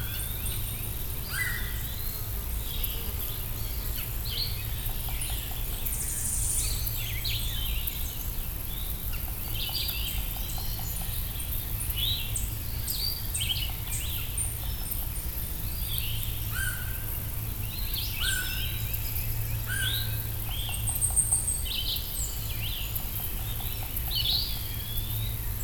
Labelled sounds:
Tennessee Warbler (Leiothlypis peregrina)